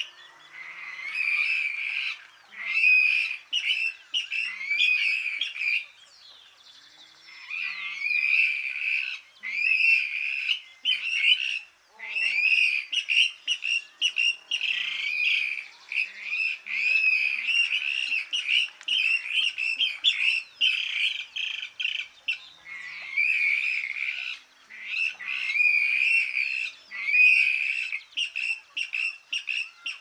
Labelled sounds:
Plumbeous Rail (Pardirallus sanguinolentus)
- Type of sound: song